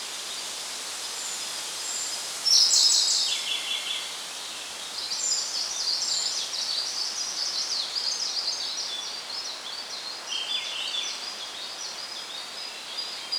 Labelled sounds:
Common Chiffchaff (Phylloscopus collybita)
- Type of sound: song